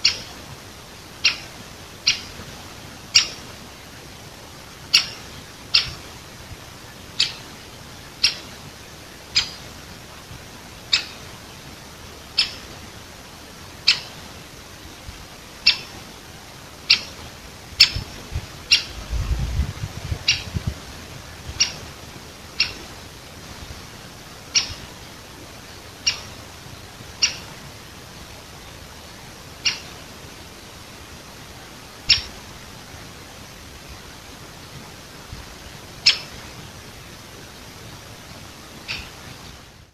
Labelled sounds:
Great Spotted Woodpecker (Dendrocopos major)
- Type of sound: call